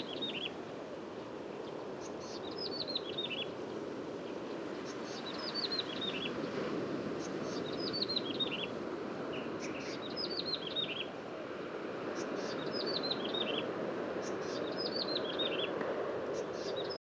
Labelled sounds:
Yellow-bellied Prinia (Prinia flaviventris)
- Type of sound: song